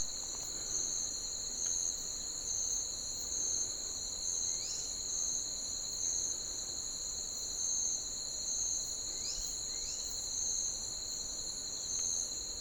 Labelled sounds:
Tagula White-eye (Zosterops meeki)
- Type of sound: call
- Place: Tagula Island., Milne Bay Province, Papua New Guinea
- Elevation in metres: 300
- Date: 2017-05-05 13:30